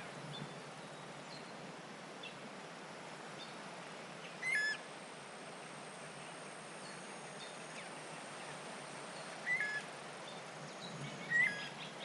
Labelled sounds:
Guira Cuckoo (Guira guira)
- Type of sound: song